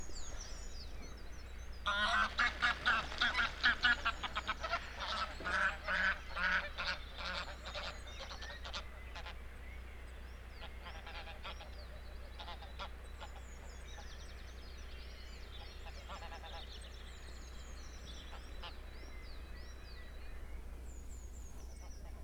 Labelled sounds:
Greylag Goose (Anser anser)
- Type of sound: call
- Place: Dervaig, Argyll and Bute, United Kingdom
- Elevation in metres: 0
- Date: 2015-04-17 05:41
- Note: Greylag calls ... not filtered ... parabolic